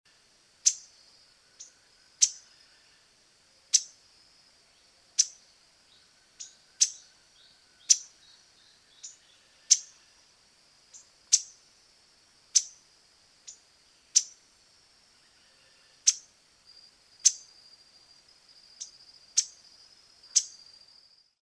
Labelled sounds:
Black-goggled Tanager (Trichothraupis melanops)
- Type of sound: alarm call
- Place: Yacutinga Lodge, Andresito, Misiones, Argentina